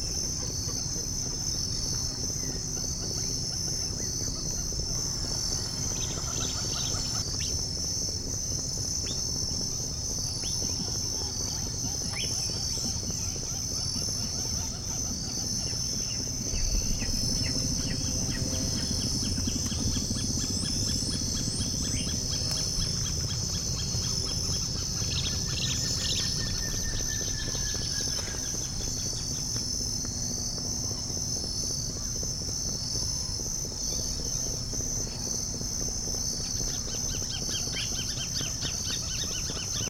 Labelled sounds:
Spotted Rail (Pardirallus maculatus)
- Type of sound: call
- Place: Rioja, San Martin, Peru
- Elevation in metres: 800
- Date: 2014-10-07 17:00
- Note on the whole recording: "Tucka" call from a bird in foreground in response to playback, with drumming call and 'chuff series' from other birds in background at about 0:51. These were in maturing rice field